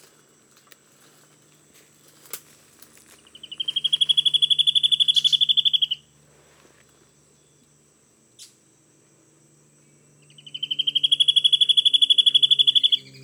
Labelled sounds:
Humaita Antbird (Myrmelastes humaythae)